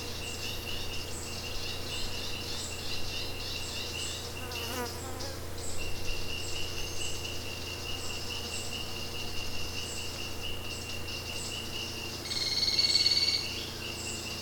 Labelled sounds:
Gabon Woodpecker (Dendropicos gabonensis)
- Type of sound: call